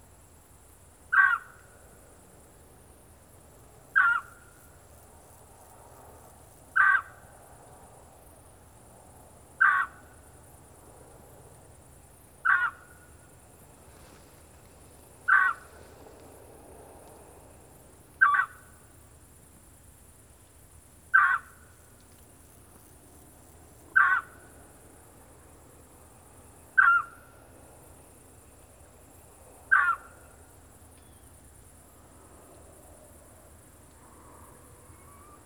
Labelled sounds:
Eurasian Scops Owl (Otus scops)